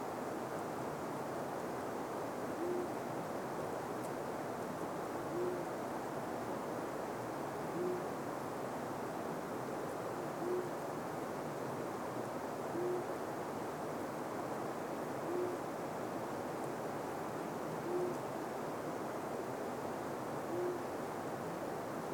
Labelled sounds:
Long-eared Owl (Asio otus)
- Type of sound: song